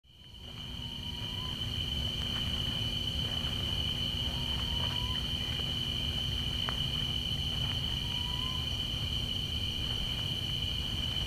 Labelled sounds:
Eastern Screech Owl (Megascops asio)
- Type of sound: B call
- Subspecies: mccallii
- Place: Bentsen Rio Grande State Park, Mission, TX, United States
- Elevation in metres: 92
- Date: 2009-10-11 22:00